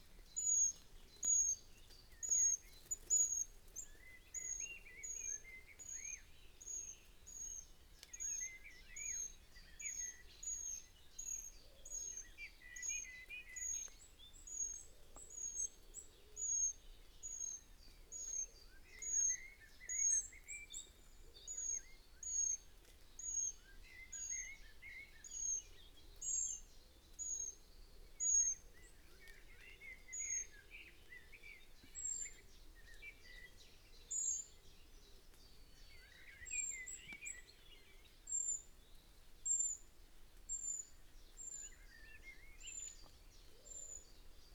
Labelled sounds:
Eurasian Treecreeper (Certhia familiaris)
- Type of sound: call